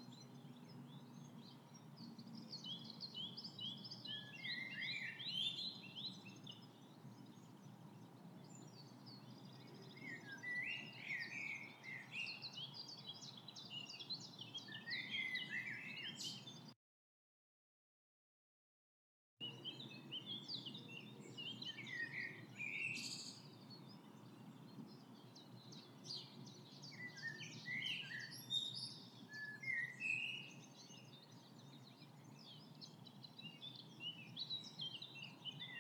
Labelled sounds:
Common Blackbird (Turdus merula)
- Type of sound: song